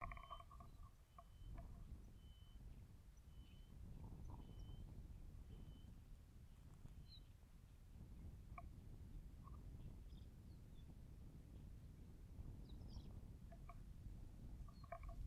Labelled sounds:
Arabian Lark (Eremalauda eremodites)
- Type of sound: call, flight call
- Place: AlUla, Al Madinah Province, Saudi Arabia
- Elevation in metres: 950
- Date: 2020-12-11 09:30
- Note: Encountered a flock of 35+ birds at this location. Mostly recorded alarm and flight calls and a little faint singing. Here is the flight call "prrp" with the "squeaky swingset" of a Bar-tailed Lark in the background